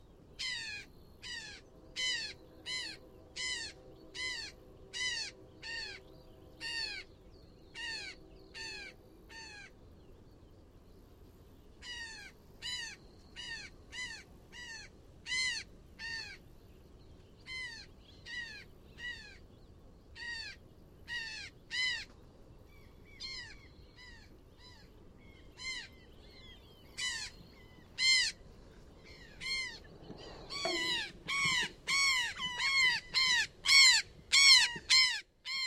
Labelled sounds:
Brown Jay (Psilorhinus morio)
- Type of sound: call
- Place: Minatitlan, refineria de SAnta Alejandrina, Veracruz, Mexico
- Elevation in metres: 40
- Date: 2016-06-03 09:30
- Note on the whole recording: wildtronics mono amplified DR05 An adult all dark belly and around min 2:30 we heard a Young calling